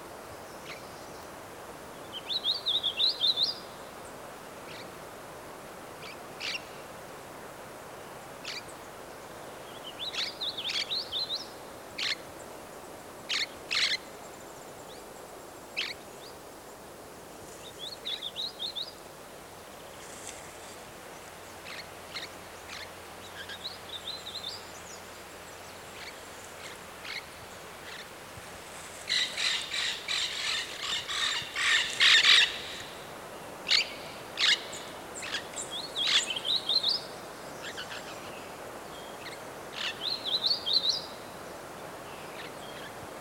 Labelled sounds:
White-capped Parrot (Pionus seniloides)
- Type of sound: flight call